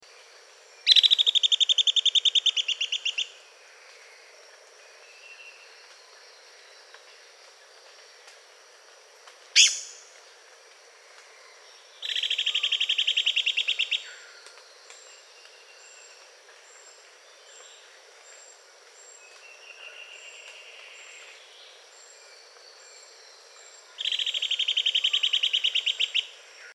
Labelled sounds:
Chestnut-belted Gnateater (Conopophaga aurita)
- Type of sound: call, song
- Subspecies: snethlageae
- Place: Cristalino Jungle Lodge, MT, Brazil
- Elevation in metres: 250
- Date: 2009-08-21 06:30